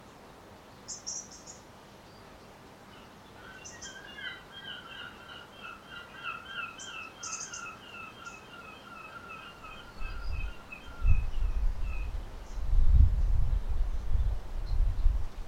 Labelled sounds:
European Herring Gull (Larus argentatus)
- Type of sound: call
- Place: Great Britain (near Wimborne Minster), Dorset, England, United Kingdom
- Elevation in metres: 20
- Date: 2020-11-09 05:30
- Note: Some noise reduction used only,Herring Gull with Robin call above